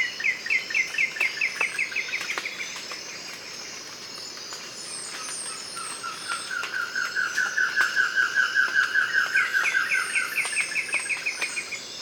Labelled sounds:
Dusky Antbird (Cercomacroides tyrannina)
- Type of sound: song